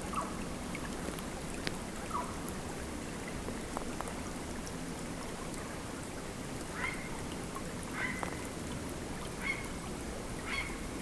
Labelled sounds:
Eurasian Jay (Garrulus glandarius)
- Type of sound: song